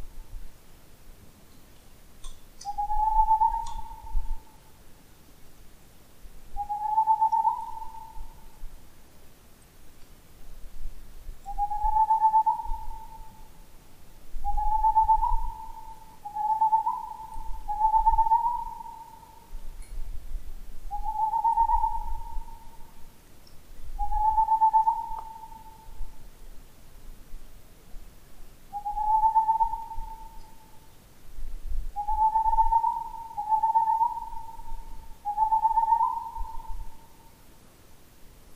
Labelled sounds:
Boreal Owl (Aegolius funereus)
- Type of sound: song